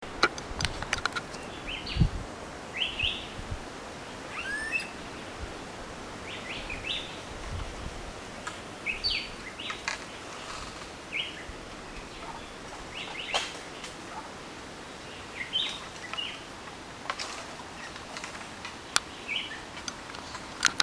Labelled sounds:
Smooth-billed Ani (Crotophaga ani)
- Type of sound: song
- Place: Guanaja, Roland´s Garden Guesthouse, Honduras
- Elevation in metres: 70
- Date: 2018-04-15 10:00